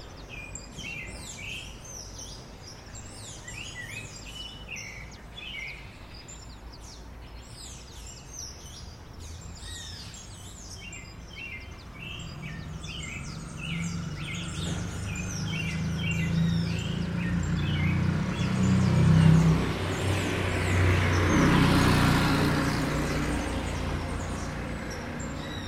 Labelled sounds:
Black-billed Thrush (Turdus ignobilis)
- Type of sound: dawn song